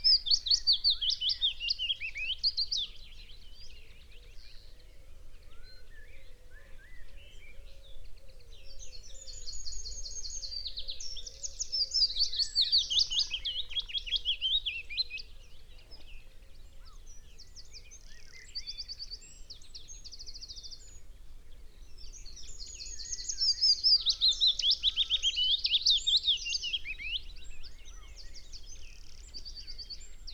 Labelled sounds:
Willow Warbler (Phylloscopus trochilus)
- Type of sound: song